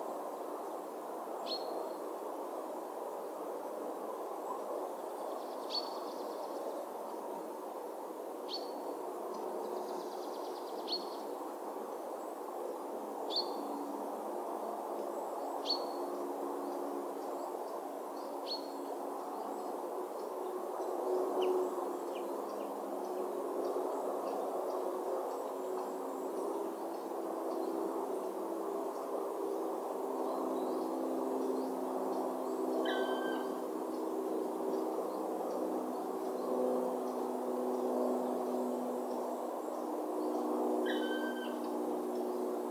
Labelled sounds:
Black Woodpecker (Dryocopus martius)
- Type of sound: call